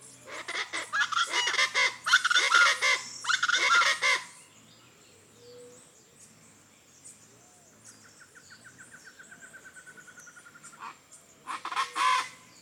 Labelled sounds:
Rufous-vented Chachalaca (Ortalis ruficauda)
- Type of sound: call